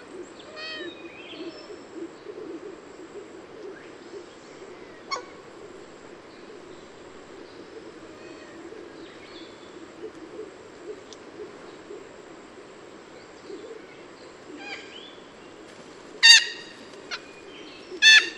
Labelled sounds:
Crimson Shining Parrot (Prosopeia splendens)
- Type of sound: call